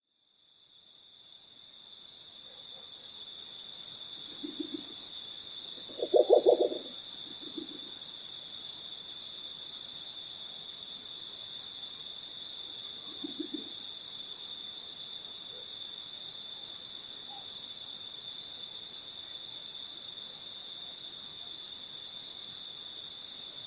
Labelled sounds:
Tawny-browed Owl (Pulsatrix koeniswaldiana)
- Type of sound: song
- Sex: female, male
- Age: adult
- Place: Villa Venecia, Cerro Corá, departamento Candelaria, Misiones, Argentina
- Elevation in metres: 140
- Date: 2021-01-02 01:30
- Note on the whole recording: Una pareja vocalizando en estrato alto, borde de selva, Camino vecinal con mogotes y remanentes de selvas en galerías, rodeadas de campos